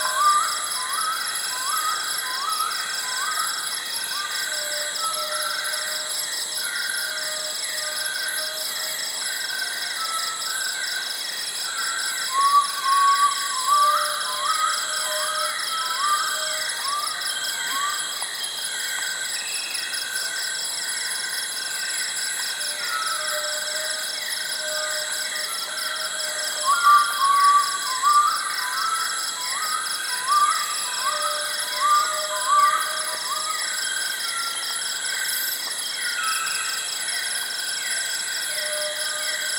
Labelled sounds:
Oriental Bay Owl (Phodilus badius)
- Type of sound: song